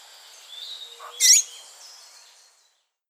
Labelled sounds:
Blue-grey Tanager (Thraupis episcopus)
- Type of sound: call
- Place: Mana Dulce, Cundinamarca, Colombia
- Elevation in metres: 380
- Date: 2018-07-22 08:30